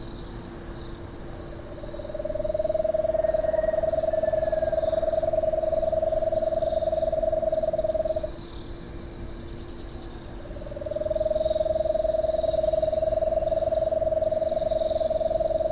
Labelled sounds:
Lesser Nighthawk (Chordeiles acutipennis)
- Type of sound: song